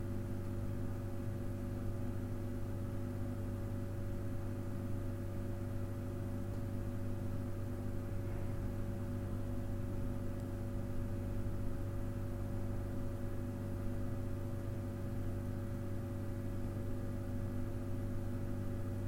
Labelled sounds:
Tawny Owl (Strix aluco)
- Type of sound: call
- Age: adult
- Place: Kinnaird Castle, near Brechin, United Kingdom
- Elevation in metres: 20
- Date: 2020-11-06 01:00